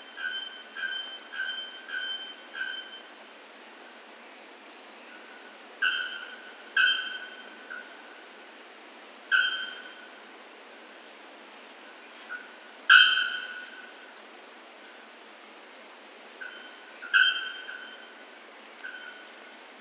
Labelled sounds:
Bare-throated Bellbird (Procnias nudicollis)
- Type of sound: song